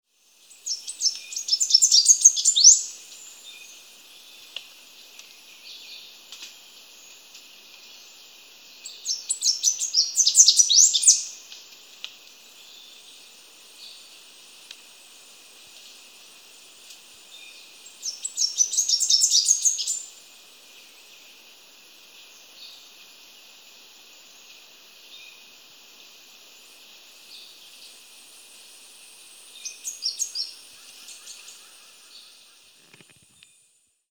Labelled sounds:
Chestnut-capped Warbler (Basileuterus delattrii)
- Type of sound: song
- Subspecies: delattrii
- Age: adult
- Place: Bocana de Puriscal, San José, Costa Rica
- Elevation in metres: 650
- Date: 2023-05-18 09:30